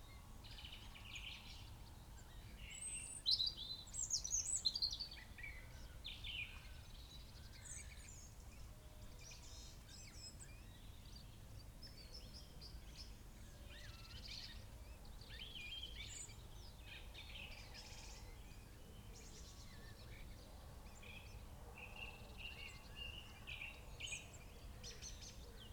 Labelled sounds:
European Robin (Erithacus rubecula)
- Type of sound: song